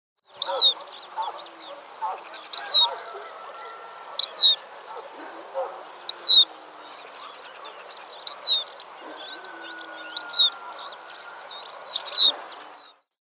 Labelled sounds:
Greater Short-toed Lark (Calandrella brachydactyla)
- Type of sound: call
- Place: Podgorica, Podgorica Municipality, Montenegro
- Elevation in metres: 60
- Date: 2016-06-04 06:00